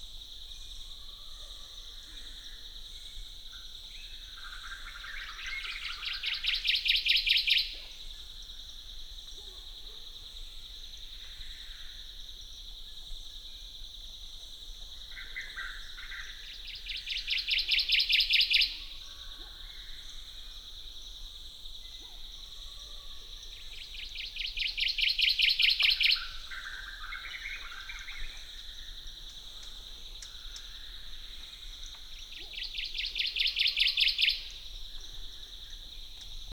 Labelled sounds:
Evergreen Forest Warbler (Bradypterus lopezi)
- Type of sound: song